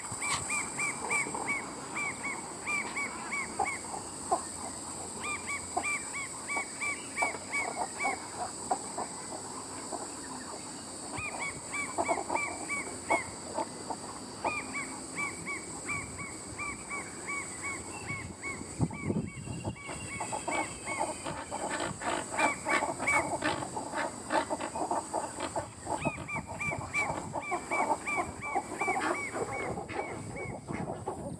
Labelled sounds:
African Jacana (Actophilornis africanus)
- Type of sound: call
- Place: Katima Mulilo, Zambezi Region, Namibia
- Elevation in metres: 950
- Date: 2016-12-13 07:30